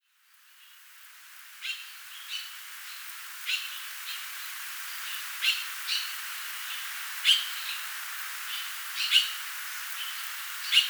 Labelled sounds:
Austral Thrush (Turdus falcklandii)
- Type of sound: alarm call, call, , collective calls
- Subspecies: magellanicus
- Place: Parque San Borja, Santiago, Región Metropolitana, Chile
- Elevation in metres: 600
- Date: 2020-04-27 07:00